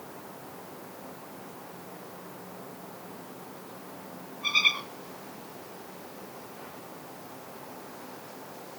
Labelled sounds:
Common Moorhen (Gallinula chloropus)
- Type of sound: call, nocturnal flight call
- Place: Arnhem, Arnhem, Gelderland, Netherlands
- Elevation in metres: 10
- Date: 2019-10-19 02:12